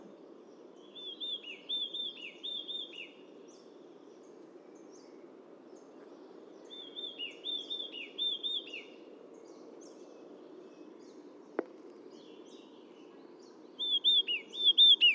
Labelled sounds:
Yellow-cheeked Tit (Machlolophus spilonotus)
- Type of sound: song
- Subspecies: subviridis
- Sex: male
- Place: Laifengshan National Forest Park, Tengchong, Yunnan, China
- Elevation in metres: 1700
- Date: 2014-03-08 08:00